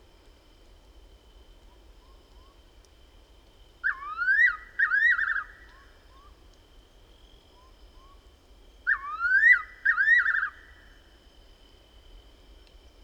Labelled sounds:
Fiery-necked Nightjar (Caprimulgus pectoralis)
- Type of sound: song